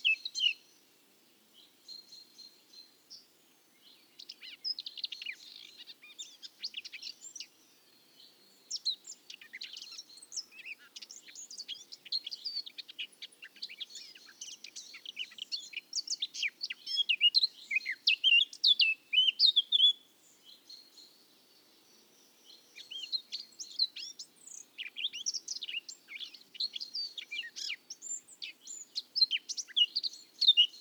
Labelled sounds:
Eurasian Blackcap (Sylvia atricapilla)
- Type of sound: song